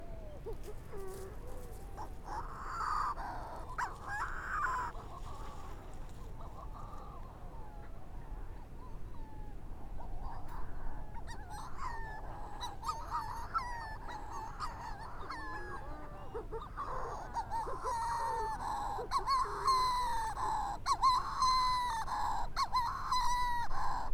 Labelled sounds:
Manx Shearwater (Puffinus puffinus)
- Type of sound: call
- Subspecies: puffinus
- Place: Marloes and St. Brides, Pembrokeshire, Wales, United Kingdom
- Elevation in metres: 30
- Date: 2016-05-20 00:02